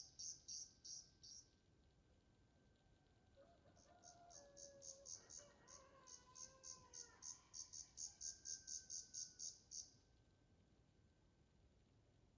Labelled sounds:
Cyprus Wheatear (Oenanthe cypriaca)
- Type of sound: song